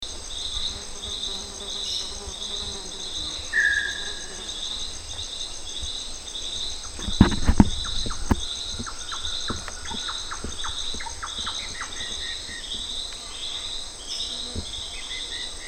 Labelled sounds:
Brown Tinamou (Crypturellus obsoletus)
- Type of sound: call
- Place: Rio Branco, Acre, Brazil
- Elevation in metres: 220
- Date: 2013-10-13 13:00